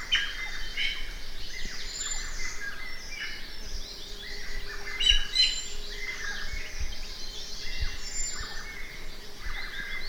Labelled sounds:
Lady Amherst's Pheasant (Chrysolophus amherstiae)
- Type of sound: call